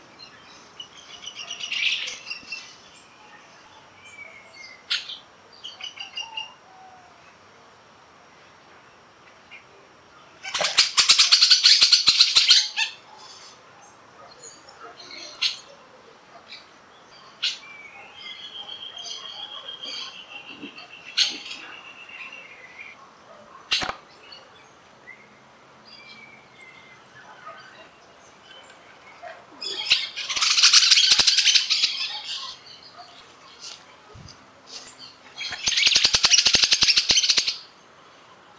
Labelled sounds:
Streaked Flycatcher (Myiodynastes maculatus)
- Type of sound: duet, song
- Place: Reserva do Setor Sítio de Recreio Caraíbas-Goiânia, Goiás, Brazil
- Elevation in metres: 750
- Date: 2020-10-07 6:54